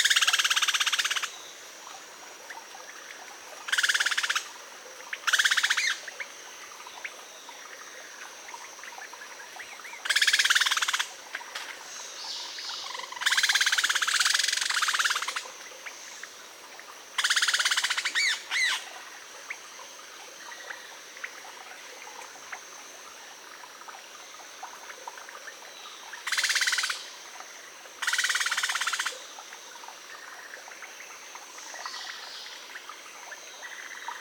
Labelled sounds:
East Amazonian Fire-eye (Pyriglena leuconota)
- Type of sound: call